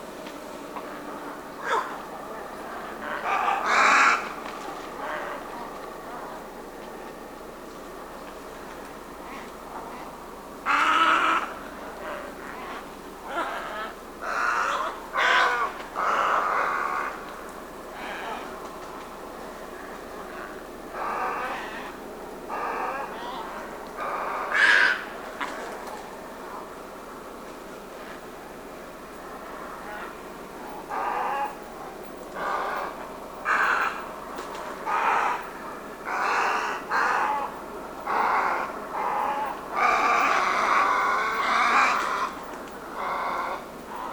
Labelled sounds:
Little Egret (Egretta garzetta)
- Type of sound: barks, croaks
- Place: Wicken Fen, Cambridgeshire, England, United Kingdom
- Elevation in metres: 0
- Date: 2016-08-18 19:45
- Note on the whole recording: Dozen or so birds squabbling as they settle to roost; an altercation breaks out at around 3min 45s. Irritating hum of distant farm machinery. Light filtering (<150hz) to remove worst of the machinery noise. Stereo